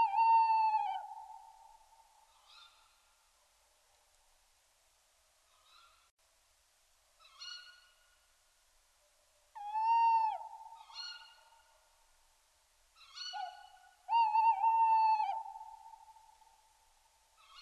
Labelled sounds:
Tawny Owl (Strix aluco)